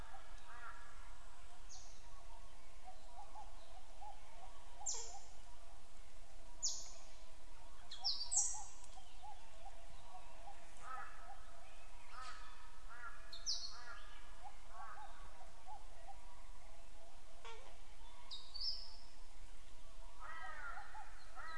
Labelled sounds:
Mistletoebird (Dicaeum hirundinaceum)
- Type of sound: call, song
- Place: K08, Kakadu, West Arnhem Shire, Northern Territory, Australia
- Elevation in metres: 40
- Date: 2018-05-01 06:50